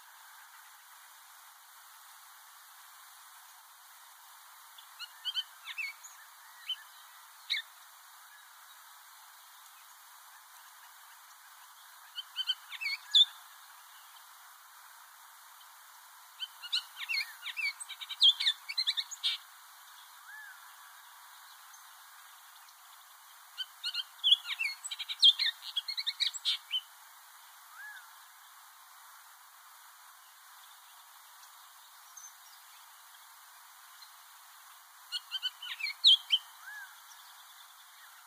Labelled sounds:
Bullock's Oriole (Icterus bullockii)
- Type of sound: song